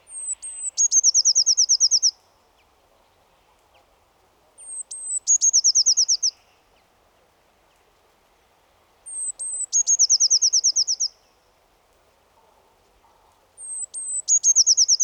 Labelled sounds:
Eurasian Blue Tit (Cyanistes caeruleus)
- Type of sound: song